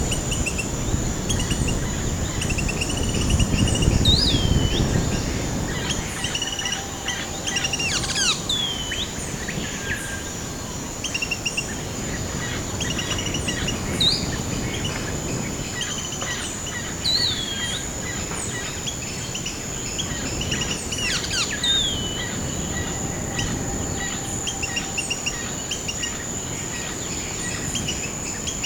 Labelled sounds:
Pink-throated Becard (Pachyramphus minor)
- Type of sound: song
- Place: Atta Canopy Walkway Lodge, Guyana
- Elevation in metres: 90
- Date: 2015-02-02 07:00